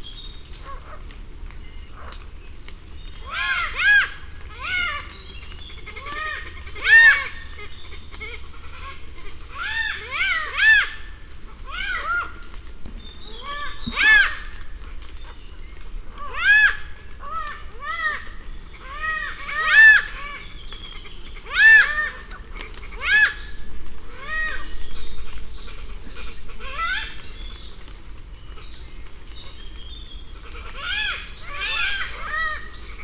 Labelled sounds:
Malabar Grey Hornbill (Ocyceros griseus)
- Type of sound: call